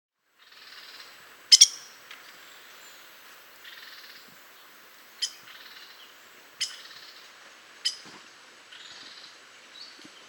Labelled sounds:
Blue-black Grosbeak (Cyanoloxia cyanoides)
- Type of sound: call
- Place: Pipeline road, Panama
- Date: 2015-02-25 8:00
- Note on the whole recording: Female bird